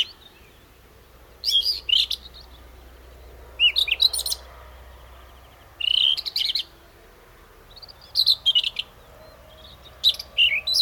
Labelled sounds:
Rufous-tailed Scrub Robin (Cercotrichas galactotes)
- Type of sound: song